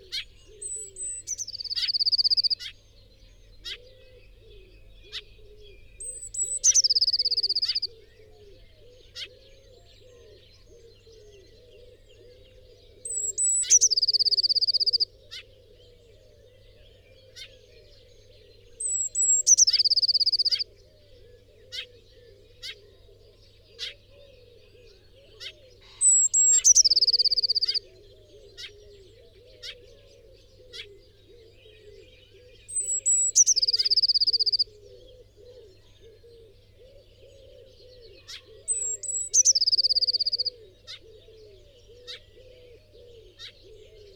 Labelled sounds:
Eurasian Blue Tit (Cyanistes caeruleus)
- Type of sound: call